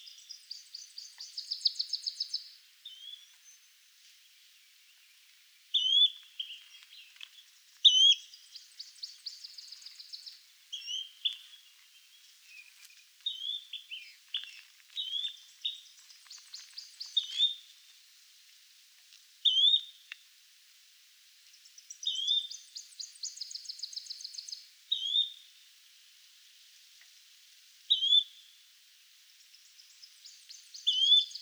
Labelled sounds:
Yellow-bellied Flycatcher (Empidonax flaviventris)
- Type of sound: call